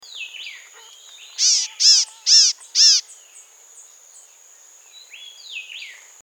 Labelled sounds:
Tropical Gnatcatcher (Polioptila plumbea)
- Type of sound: call
- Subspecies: maior
- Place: Las Juntas, Cajamarca, Peru
- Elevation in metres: 600
- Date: 2010-01-06 08:50